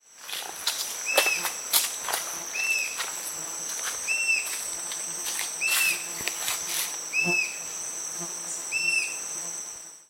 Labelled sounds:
Bronzy Jacamar (Galbula leucogastra)
- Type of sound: call
- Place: Montsinéry, sentier du bagne des Annamites, French Guiana
- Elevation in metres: 20
- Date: 2019-08-09 09:00